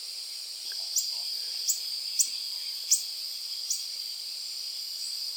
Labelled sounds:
Rufous-breasted Hermit (Glaucis hirsutus)
- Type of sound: flight call
- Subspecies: hirsutus
- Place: San Jose de Payamino (near San José de Payamino), Cantón de Loreto, Orellana, Ecuador
- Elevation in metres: 340
- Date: 2023-08-31 07:30